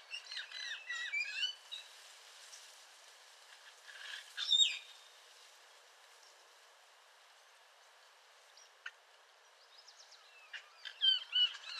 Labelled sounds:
Great-tailed Grackle (Quiscalus mexicanus)